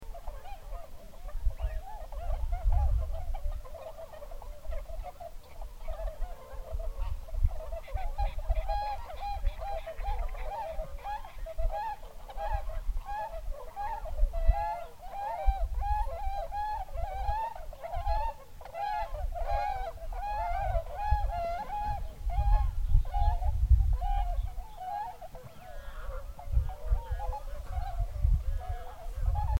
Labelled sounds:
Tundra Swan (Cygnus columbianus)
- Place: Yongxiu, Jiangxi, China
- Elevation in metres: 50
- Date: 2023-12-08 08:00